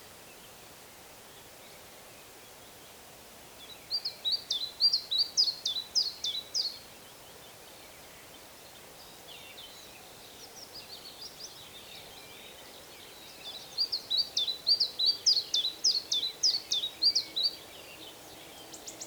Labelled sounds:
Common Chiffchaff (Phylloscopus collybita)
- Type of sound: song